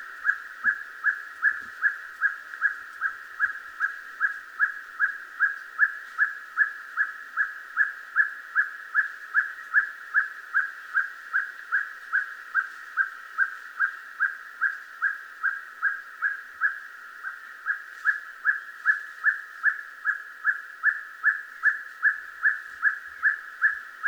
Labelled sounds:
Emerald Toucanet (Aulacorhynchus prasinus)
- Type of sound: song